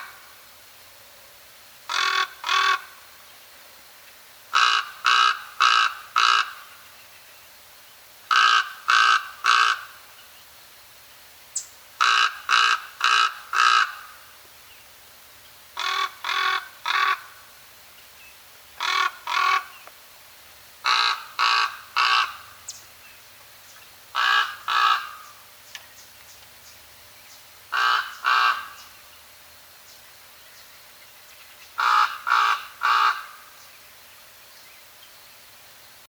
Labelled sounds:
Northern Raven (Corvus corax)
- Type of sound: call